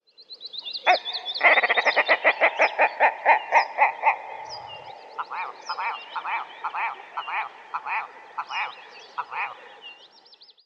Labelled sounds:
Willow Ptarmigan (Lagopus lagopus)
- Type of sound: song
- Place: Gransjön, Vilhelmina Municipality, Västerbotten County, Sweden
- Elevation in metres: 550
- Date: 2022-06-09 19:30